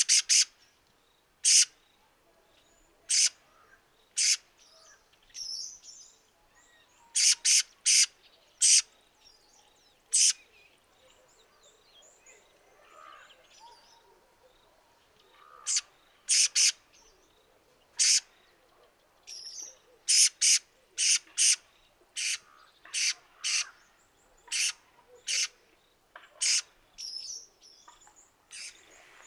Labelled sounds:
Black-winged Lovebird (Agapornis taranta)
- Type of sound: call